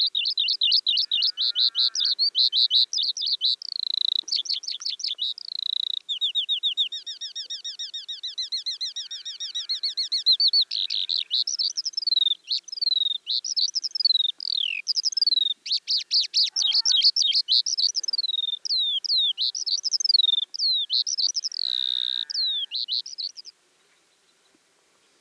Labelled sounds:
Eurasian Skylark (Alauda arvensis)
- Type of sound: song